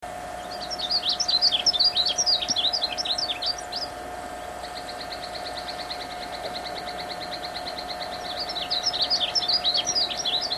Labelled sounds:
Glaucous-blue Grosbeak (Cyanoloxia glaucocaerulea)
- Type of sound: song
- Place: Estância Santa Maria - Jaguarão, Rio Grande do Sul, Brazil
- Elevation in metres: 25